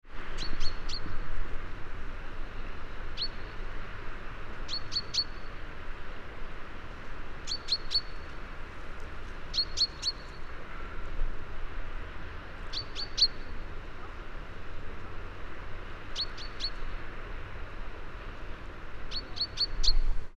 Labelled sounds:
Great Tit (Parus major)
- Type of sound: call, mimicry/imitation
- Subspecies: major
- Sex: male
- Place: Zatoka Gdańska, Poland
- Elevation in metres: 0
- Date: 2020-01-26 12:00
- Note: winter flock social call Noise of sea